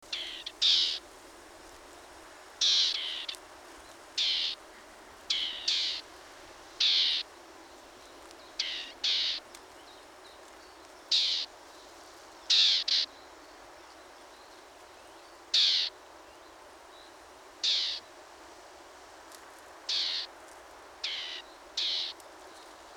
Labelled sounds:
Dartford Warbler (Curruca undata)
- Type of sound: call
- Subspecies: dartfordiensis
- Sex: female, male
- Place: Fontainebleau, Seine-et-Marne, Île-de-France, France
- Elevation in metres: 130
- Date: 2015-05-12 09:30
- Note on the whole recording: A pair with food in the beak to feed chicks